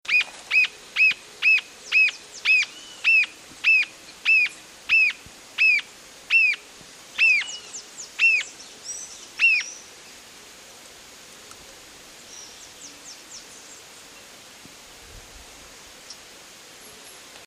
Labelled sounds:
Rufous-tailed Jacamar (Galbula ruficauda)
- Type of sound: call
- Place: Viçosa, Minas Gerais, Brazil
- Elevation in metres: 800
- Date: 2013-03-30 09:30